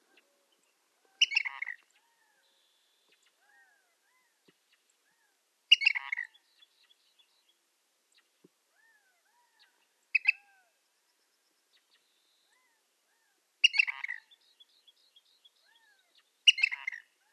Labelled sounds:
Ash-throated Flycatcher (Myiarchus cinerascens)